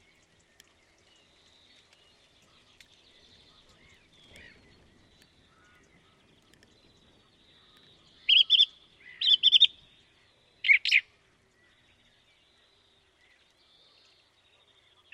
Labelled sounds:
Song Thrush (Turdus philomelos)
- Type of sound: song